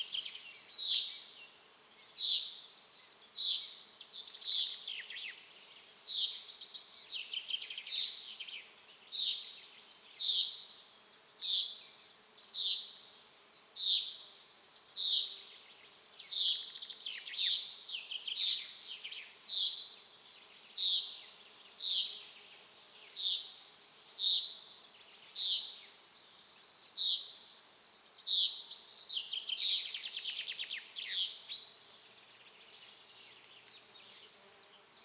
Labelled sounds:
Common Chaffinch (Fringilla coelebs)
- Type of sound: call